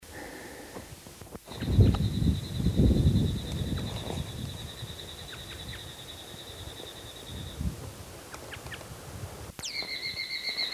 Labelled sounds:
Paramillo Tapaculo (Scytalopus canus)
- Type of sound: call, song
- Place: Antioquia: Páramo de Frontino camp 1, Colombia
- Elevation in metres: 3500
- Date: 2004-08-09 15:30
- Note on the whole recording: First 9 s natural, rest after playback. Tape ref.: B 384, 389-391, 414-440